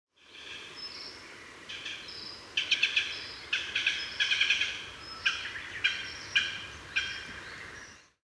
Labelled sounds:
Japanese Green Woodpecker (Picus awokera)
- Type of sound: call
- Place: Kirishima forest, Japan
- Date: 2015-05-24 17:30